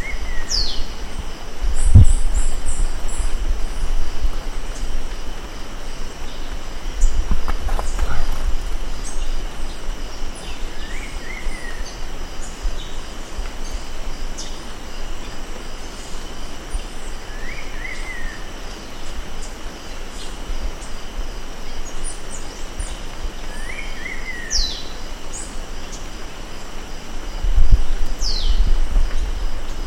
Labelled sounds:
Fulvous Shrike-Tanager (Lanio fulvus)
- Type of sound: call